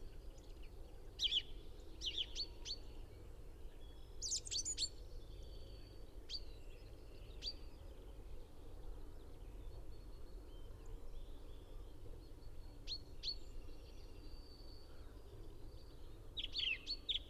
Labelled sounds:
Song Thrush (Turdus philomelos)
- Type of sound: song